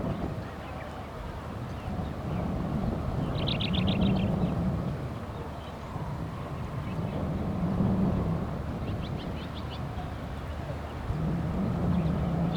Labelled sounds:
Sahel Bush Sparrow (Gymnoris dentata)
- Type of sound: song